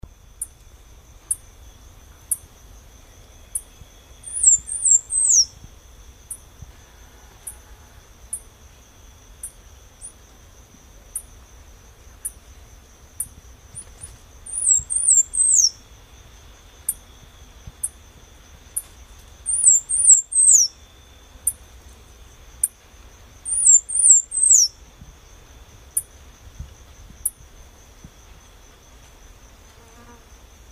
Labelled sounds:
Half-collared Sparrow (Arremon semitorquatus)
- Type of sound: song
- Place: Vassouras - RJ, Brazil
- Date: 2007-09-01 12:30
- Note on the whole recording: Hotel Galo Vermelho area